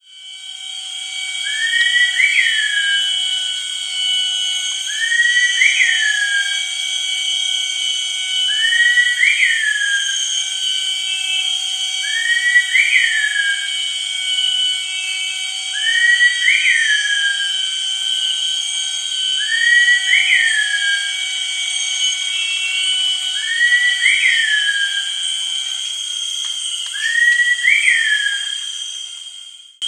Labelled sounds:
Large Wren-Babbler (Turdinus macrodactylus)
- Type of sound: song
- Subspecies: macrodactylus
- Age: adult
- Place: Mersing (near Kahang), Johor, Malaysia
- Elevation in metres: 260
- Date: 2017-06-18 11:00